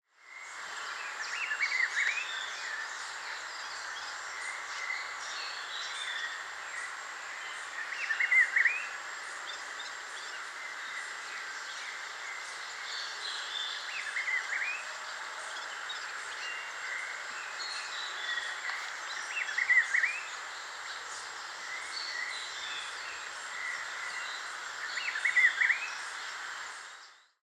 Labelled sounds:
Rufous-browed Peppershrike (Cyclarhis gujanensis)
- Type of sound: song
- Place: Parque Nacional del Arroz (La Guaira)Estación Ferrocarril Caldas Viejo, Alvarado, Tolima, Colombia
- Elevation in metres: 400
- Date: 2020-01-10 14:58